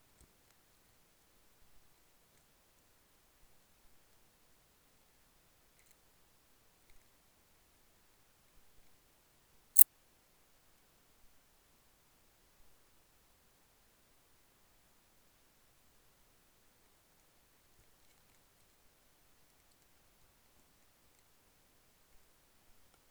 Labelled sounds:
Dark Bush-cricket (Pholidoptera griseoaptera)
- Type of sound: calling song
- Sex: male
- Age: adult
- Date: 2008-09-02 01:00
- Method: studio recording
- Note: original filename: PHGR0804.wav, in großem Droso-Gefäß; Mikro im Gefäß; im Hintergrund Ph. transsylvanica; 4 Verse in 30 min